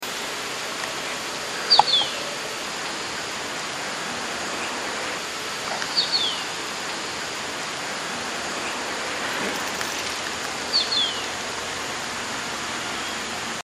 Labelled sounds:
Plumbeous Kite (Ictinia plumbea)
- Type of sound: song
- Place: Viçosa, Minas Gerais, Brazil
- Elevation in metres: 800
- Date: 2012-01-13 13:00